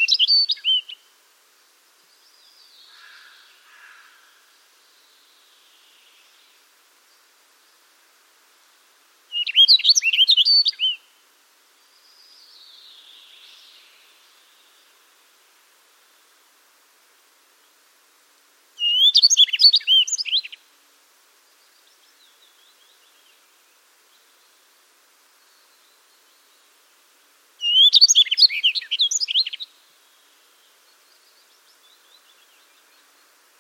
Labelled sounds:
Rustic Bunting (Emberiza rustica)
- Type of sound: song